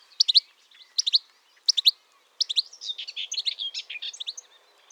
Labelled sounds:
European Goldfinch (Carduelis carduelis)
- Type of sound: flight call
- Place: Chavenay, Yvelines, Île-de-France, France
- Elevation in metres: 130
- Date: 2020-05-08 09:00